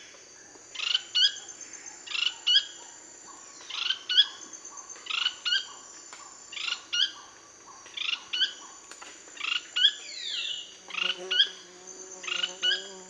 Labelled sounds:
Chestnut-throated Spinetail (Synallaxis cherriei)
- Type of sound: call